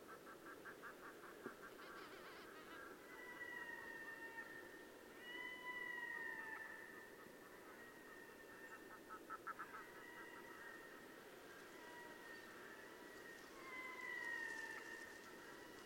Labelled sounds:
Red-throated Loon (Gavia stellata)